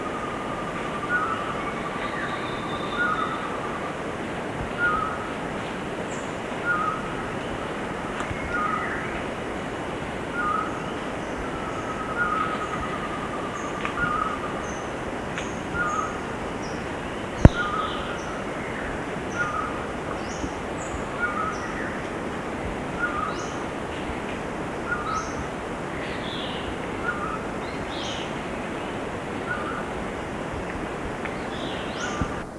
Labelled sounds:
Red-vented Barbet (Psilopogon lagrandieri)
- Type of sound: duet
- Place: Cát Tiên National Park, Vietnam
- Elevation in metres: 130
- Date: 2000-04-19